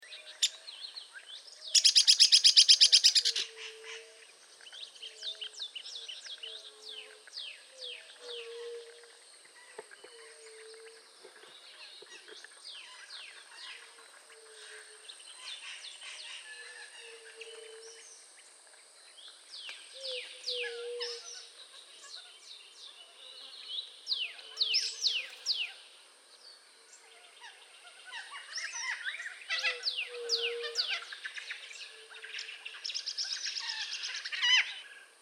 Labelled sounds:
Ladder-backed Woodpecker (Dryobates scalaris)
- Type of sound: call
- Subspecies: sinaloensis
- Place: Las Cabras, Álamos, Sonora, Mexico
- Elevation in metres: 300
- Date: 2019-07-24 07:50